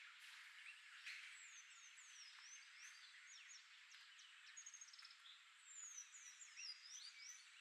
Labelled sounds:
Shiny Cowbird (Molothrus bonariensis)
- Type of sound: song
- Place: Cereté, Córdoba, Colombia
- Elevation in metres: 10
- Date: 2016-05-09 06:00